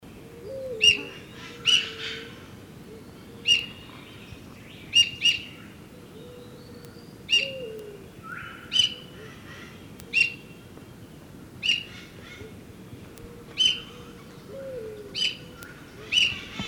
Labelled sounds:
Plumbeous-backed Thrush (Turdus reevei)
- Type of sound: call
- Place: Loja: Tambo Negro 10 km E Macará, Ecuador
- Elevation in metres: 650
- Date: 1991-03-09